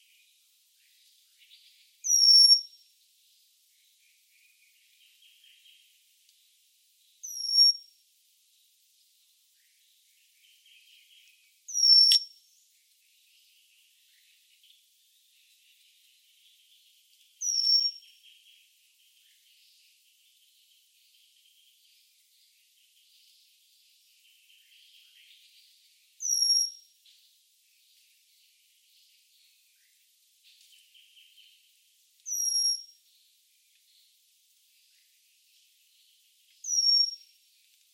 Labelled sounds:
White-crowned Forktail (Enicurus leschenaulti)
- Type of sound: call
- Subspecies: indicus
- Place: Mae Wong, Kumpangpet, Thailand
- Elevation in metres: 1300
- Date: 2015-02-14 08:00